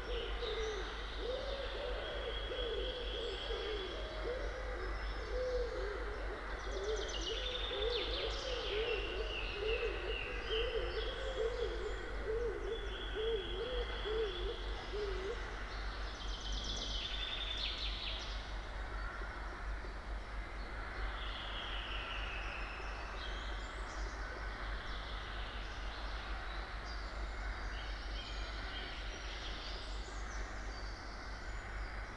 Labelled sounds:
Stock Dove (Columba oenas)
- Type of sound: song